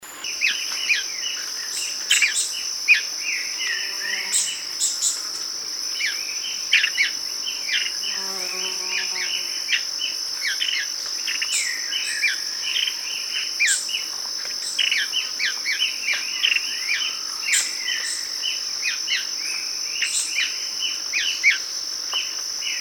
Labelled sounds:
Ferruginous Antbird (Drymophila ferruginea)
- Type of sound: call
- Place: Parque do Zizo, Sao Paulo state, Brazil
- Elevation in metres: 700
- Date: 2006-02-04 07:29
- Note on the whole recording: Humid forest - in bamboo